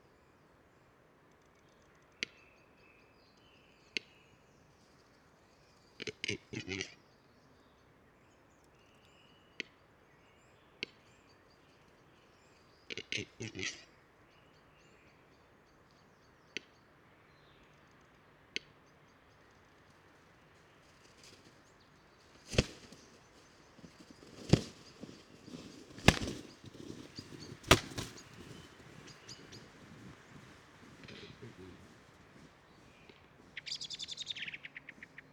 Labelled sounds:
Western Capercaillie (Tetrao urogallus)